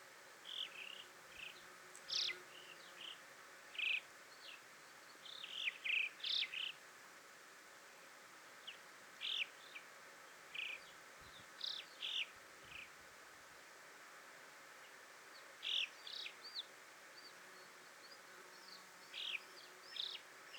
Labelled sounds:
Alpine Chough (Pyrrhocorax graculus)
- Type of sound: call